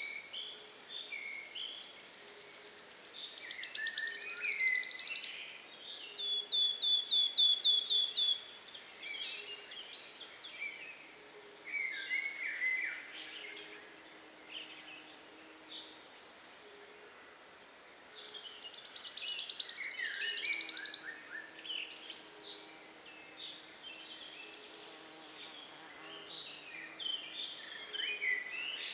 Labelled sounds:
Wood Warbler (Phylloscopus sibilatrix)
- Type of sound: song